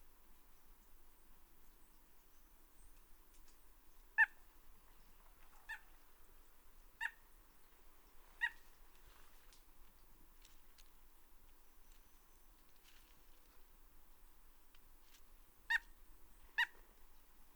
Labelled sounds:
Junin Tapaculo (Scytalopus gettyae)
- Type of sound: call